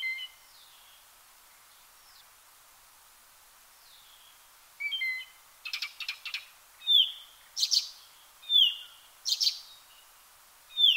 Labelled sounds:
Blyth's Reed Warbler (Acrocephalus dumetorum)